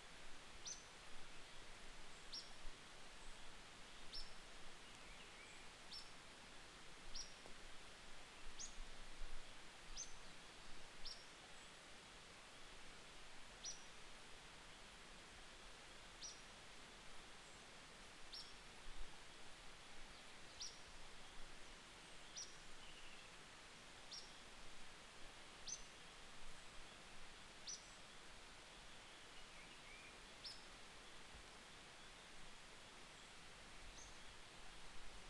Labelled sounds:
Acadian Flycatcher (Empidonax virescens)